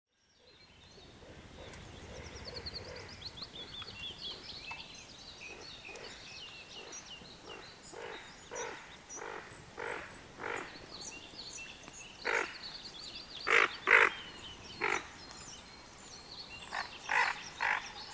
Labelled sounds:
Greater Scaup (Aythya marila)
- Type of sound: flight call
- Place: Savukoski, Finland
- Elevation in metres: 180
- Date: 2007-05-24 3:00